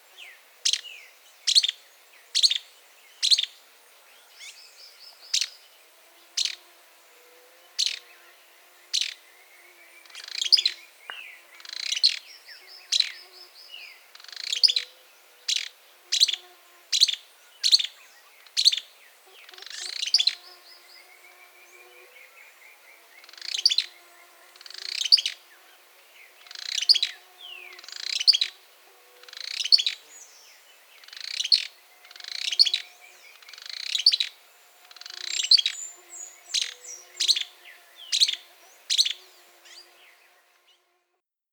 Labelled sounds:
Tawny-crowned Pygmy Tyrant (Euscarthmus meloryphus)
- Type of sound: song
- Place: Mana Dulce, Cundinamarca, Colombia
- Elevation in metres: 380
- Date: 2020-03-27 16:30